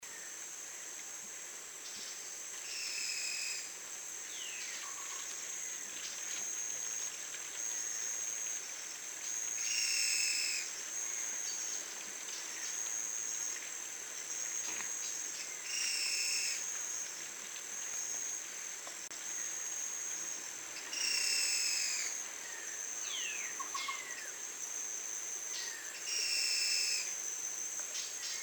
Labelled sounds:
Snethlage's Tody-Tyrant (Hemitriccus minor)
- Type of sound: call, song
- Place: Guajará-Mirim, RO. c.20 km SE of Pakaas Palafitas Lodge, Brazil
- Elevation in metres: 130
- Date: 2003-03-30 09:41
- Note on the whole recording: Terra firme forest composed of closely spaced trees with thin trunks